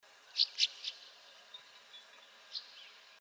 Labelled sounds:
Northern Rough-winged Swallow (Stelgidopteryx serripennis)
- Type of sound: flight call
- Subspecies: psammochroa
- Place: Rancho Santa Barbara, Sonora, Mexico
- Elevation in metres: 1200
- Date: 2018-05-12 05:56